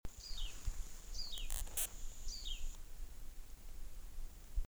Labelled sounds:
Hutton's Vireo (Vireo huttoni)
- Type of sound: song
- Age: adult
- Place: Mount Ord, Maricopa County, Arizona, United States
- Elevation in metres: 1700
- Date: 2021-03-30 09:30
- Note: three songs from a Hutton's vireo